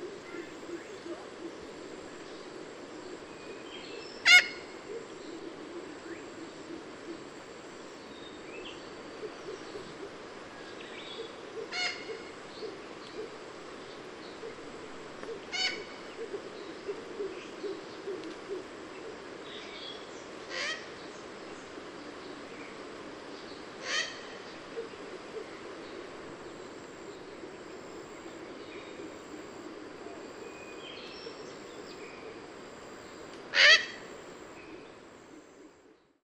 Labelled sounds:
Crimson Shining Parrot (Prosopeia splendens)
- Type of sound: call